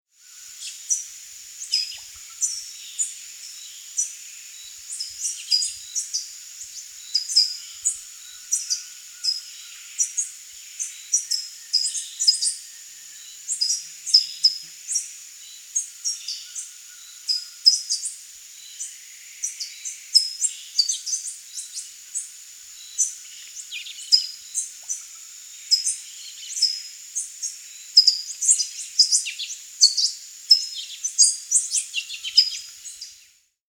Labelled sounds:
Masked Crimson Tanager (Ramphocelus nigrogularis)
- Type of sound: call
- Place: Explornapo, Loreto, Peru
- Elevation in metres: 120
- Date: 2010-07-27 7:30